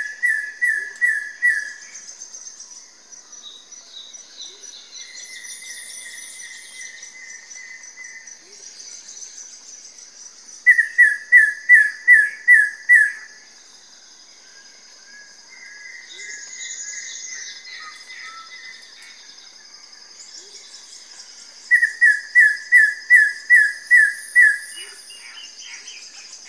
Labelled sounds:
Goeldi's Antbird (Percnostola goeldii)
- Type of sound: song